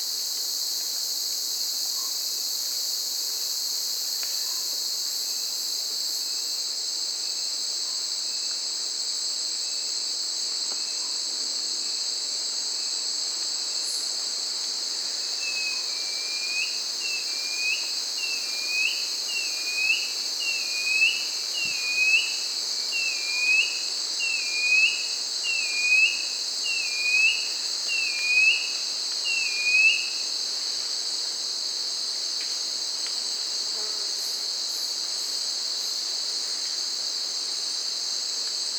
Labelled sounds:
Cinereous Mourner (Laniocera hypopyrra)
- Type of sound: song